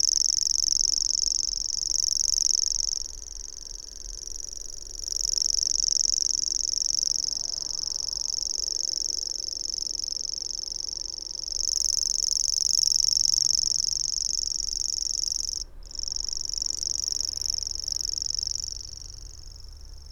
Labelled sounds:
Common Grasshopper Warbler (Locustella naevia)
- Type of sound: song